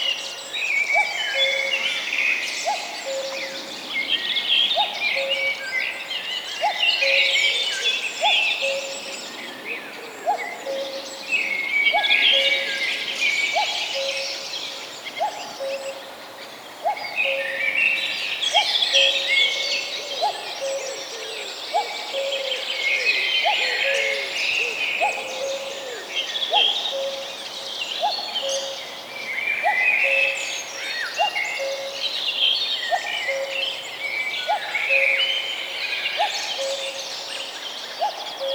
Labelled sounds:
Common Cuckoo (Cuculus canorus)
- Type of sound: song